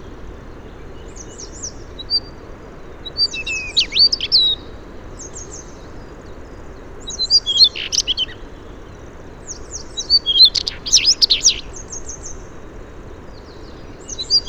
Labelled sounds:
Daurian Redstart (Phoenicurus auroreus)
- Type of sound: song